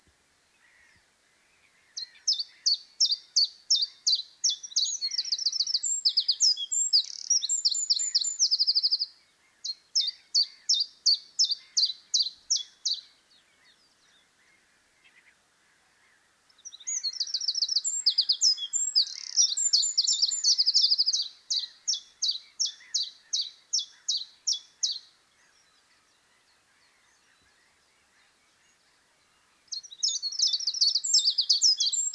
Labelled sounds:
Common Chiffchaff (Phylloscopus collybita)
- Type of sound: song
- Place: Fjerritslev, Jammerbugt Municipality, North Denmark Region, Denmark
- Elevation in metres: 0
- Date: 2021-04-20 08:15